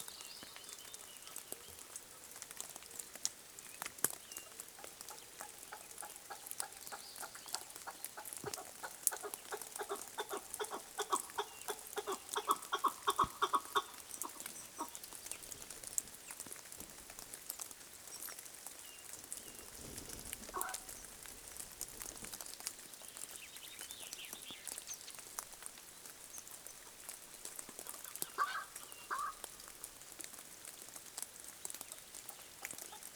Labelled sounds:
Chukar Partridge (Alectoris chukar)
- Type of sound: song